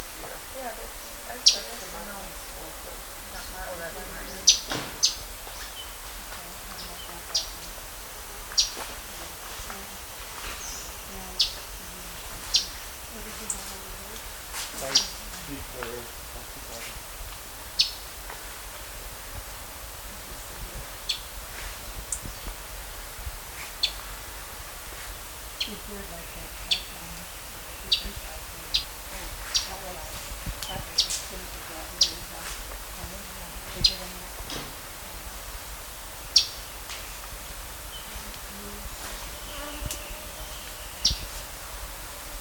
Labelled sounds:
Martens's Warbler (Phylloscopus omeiensis)
- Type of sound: call
- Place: Doi Inthanon National Park, Km 34.5 Trail, Thailand
- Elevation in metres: 1600
- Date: 2020-01-19 08:30